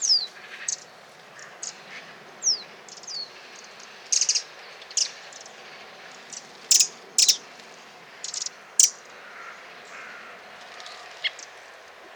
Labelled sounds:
Common Reed Bunting (Emberiza schoeniclus)
- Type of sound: call